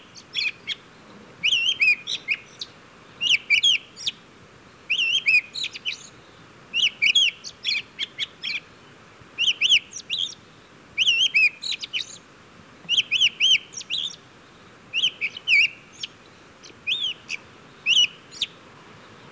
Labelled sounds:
Chiguanco Thrush (Turdus chiguanco)
- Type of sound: song